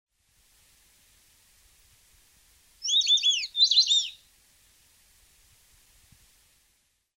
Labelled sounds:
White-faced Whistling Duck (Dendrocygna viduata)
- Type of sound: song
- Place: Lascano, departamento de Rocha, Uruguay
- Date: 2004-09-19